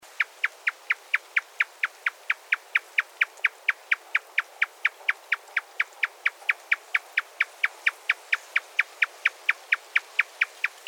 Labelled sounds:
Marsh Tapaculo (Scytalopus iraiensis)
- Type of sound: song
- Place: 15 km east of São Jose dos Pinhais, Paraná, Brazil
- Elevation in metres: 890
- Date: 2008-08-11 10:13
- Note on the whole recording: After playback. First few notes cut off